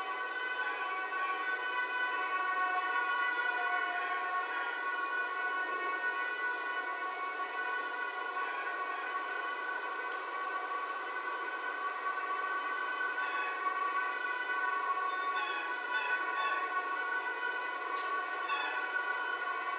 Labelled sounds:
Eurasian Coot (Fulica atra)